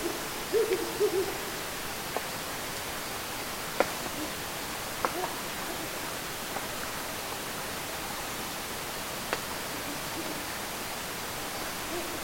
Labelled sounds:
African Wood Owl (Strix woodfordii)
- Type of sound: call